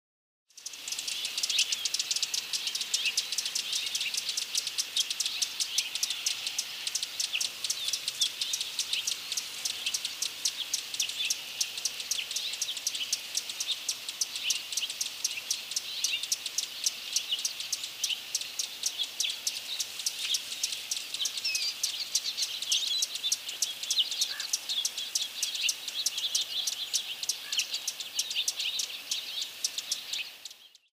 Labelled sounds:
Violet-crowned Hummingbird (Leucolia violiceps)
- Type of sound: call
- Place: bird feeders, Patagonia, Santa Cruz County, Arizona, United States
- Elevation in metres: 1200
- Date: 2012-02-09 15:47
- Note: a couple of Violet-crowned Hummingbirds have been interacting, two heard here, perched